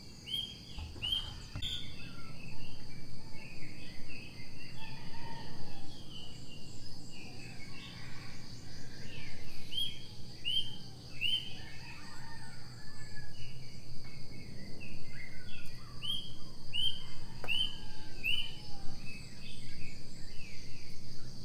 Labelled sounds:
Rusty-breasted Cuckoo (Cacomantis sepulcralis)
- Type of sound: song
- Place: Luzon; Laguna Province; Mt. Makiling Forest Reserve, Philippines
- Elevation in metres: 120
- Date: 2016-03-03 06:30